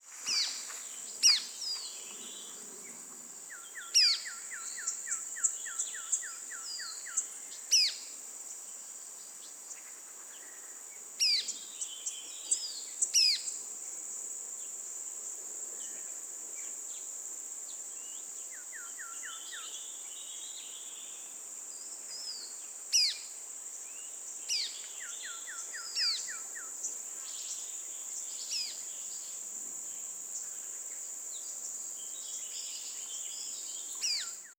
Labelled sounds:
Whiskered Treeswift (Hemiprocne comata)
- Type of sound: flight call
- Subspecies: comata
- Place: Hulu Langat District (near Hulu Langat), Selangor, Malaysia
- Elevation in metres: 380
- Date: 2023-12-28 11:30